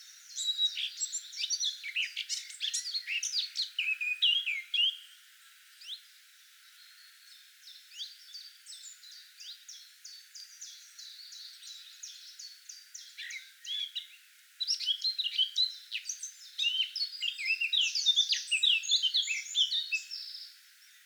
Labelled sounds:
Eurasian Blackcap (Sylvia atricapilla)
- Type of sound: song